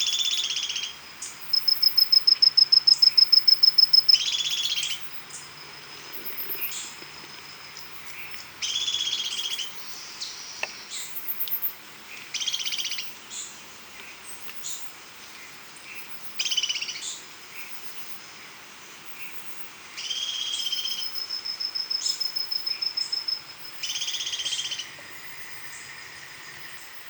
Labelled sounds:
Mottle-cheeked Tyrannulet (Phylloscartes ventralis)
- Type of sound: song